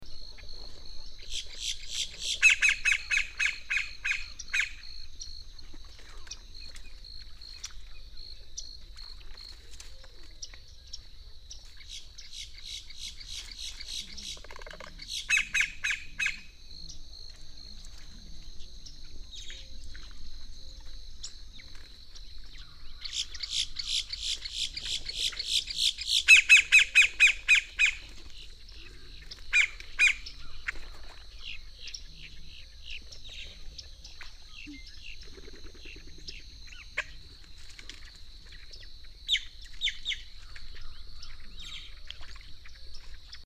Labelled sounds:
Boat-tailed Grackle (Quiscalus major)
- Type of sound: song
- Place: Ochopee, Collier County, Florida, United States
- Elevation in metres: 0
- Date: 2022-02-25 07:00